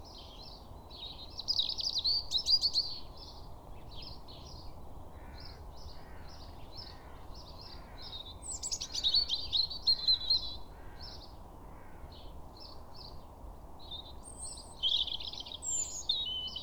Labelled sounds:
European Robin (Erithacus rubecula)
- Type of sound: song
- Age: adult
- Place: Great Britain (near Hope), Derbyshire, England, United Kingdom
- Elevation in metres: 170
- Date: 2019-04-04 10:00